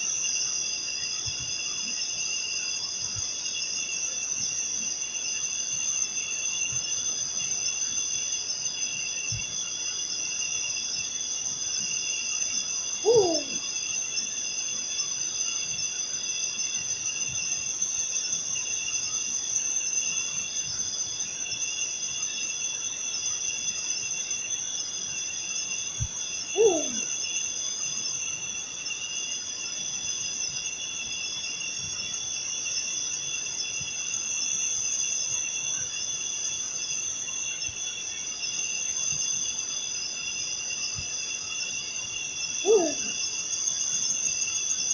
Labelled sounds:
Black-banded Owl (Strix huhula)
- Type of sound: call